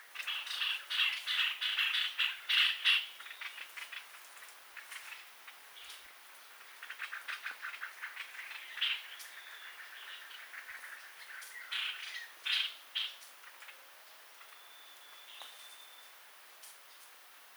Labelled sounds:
Placid Greenbul (Phyllastrephus placidus)
- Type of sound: call
- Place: Gatamaiyu Forest Reserve, Kiambu County, Kenya
- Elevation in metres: 2300
- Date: 2018-09-09 10:15
- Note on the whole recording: Several birds foraging mid-stratum